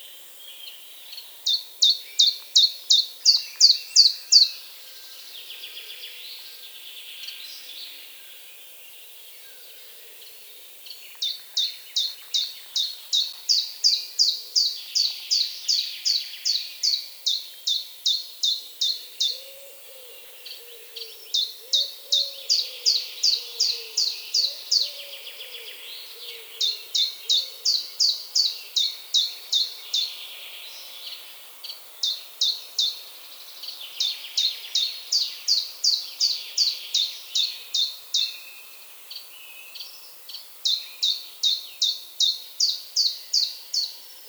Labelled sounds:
Common Chiffchaff (Phylloscopus collybita)
- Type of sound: song
- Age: adult
- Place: Hagenheimer Wald N (near Hofstetten), Landsberg am Lech, Oberbayern, Bayern, Germany
- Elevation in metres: 700
- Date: 2022-03-26 06:47
- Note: spring song